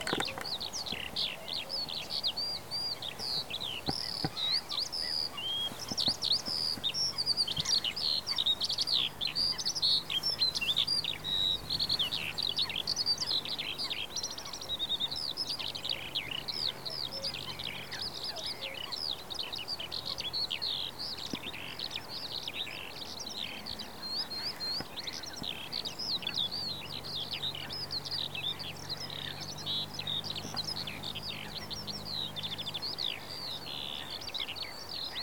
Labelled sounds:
Eurasian Skylark (Alauda arvensis)
- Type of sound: song
- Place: Middleton Lakes RSPB, Staffordshire, England, United Kingdom
- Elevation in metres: 60
- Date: 2021-06-19 11:30
- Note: No modifications were made to this recording. Middleton Lakes RSPB reserve is a 160 hectares nature reserve comprising a mosaic of wetlands, meadows and woodland in the heart of the River Tame Valley. The Skylark was song flighting over cultivated fields at approx 150 meters